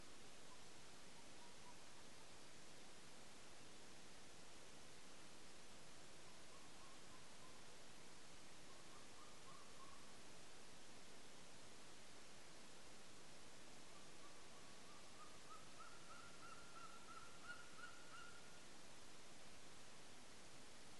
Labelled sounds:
Golden Eagle (Aquila chrysaetos)
- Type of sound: flight call
- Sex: male
- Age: adult
- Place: Vindeln, Vindeln Municipality, Västerbottens län, Sweden
- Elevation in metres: 170
- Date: 2023-03-30 05:00
- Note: This type of call was comparatively frequently recorded in this territory in March and April, corresponding to the assumed prelaying/nestbuilding- and laying/incubation periods. The unmodified call consisted of 1-4 series (4 here) of variable length, depending on the number of syllables/”sub-calls” in each series (cf. XC842222, XC842229 and XC842230; updated). The call is “soft”, melodic and rather loudly at close distance, and in my mind of the same type as the close loudly ones in XC837113 and XC837116. The call is at least partly used in flight, which can be concluded from the increasing soundlevel from the first to the last series (for a 3-series call cf. XC842222; updated). I interprete the call as a contact call used to announce the arrival to the nest with nest material during prelaying or with prey from egglaying and onwards. I assume that the call is often used by the male as it is often recorded/heard close in time with begging calls (XC842241; updated), likely coming from the female (for argument see XC825207 and XC842186: updated). However, I think it’s reasonable to assume that both sexes should have this type of call. As far I have noticed, although similar, some calls are more coarse and less melodic (cf. XC842233; updated), perhaps female ones? Territory code: Vin99AC; coordinates given are not for that site but for the center of Vindeln in Vindeln municipality. The recording was made within approx. 500 m from the nest, with quite open terrain all way between; recorder being deployed in October 2022 with delayed start date until 11 March 2023. Habitat: hillside with coniferous forest of spruce (Picea abies) and pine (Pinus sylvestris), altidude: approx. 280-290 m asl